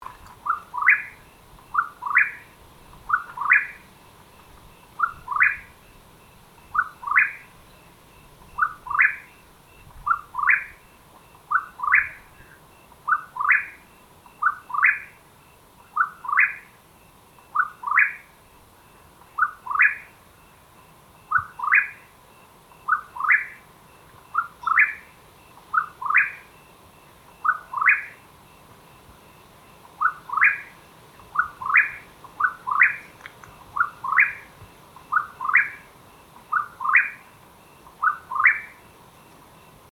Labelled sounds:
Mexican Whip-poor-will (Antrostomus arizonae)
- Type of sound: song
- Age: adult
- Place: Stewart Campground, Coronado National Forest (near San Simon), Cochise County, Arizona, United States
- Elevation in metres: 1500
- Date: 2021-05-20 20:00
- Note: About 10m away in mixed pine/juniper/sycamore riparian forest